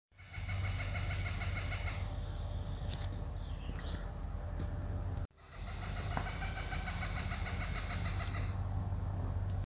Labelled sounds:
Cooper's Hawk (Accipiter cooperii)
- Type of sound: call
- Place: San marcos, texas, United States
- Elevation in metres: -3670
- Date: 2018-05-07 12:30